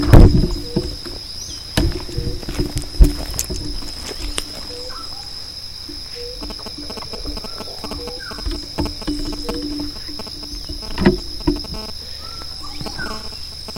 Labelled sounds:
Black-bellied Wren (Pheugopedius fasciatoventris)
- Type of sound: song
- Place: Guaduas, Cundinamarca, Colombia
- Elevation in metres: 1400
- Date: 2017-02-13 07:00
- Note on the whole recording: A duet of P.fasciatoventris on the ground in forest edge of premontane forest. Also a single male of T.leucomelas and C.pretiosa on background. Recording distance was aprox 10 meters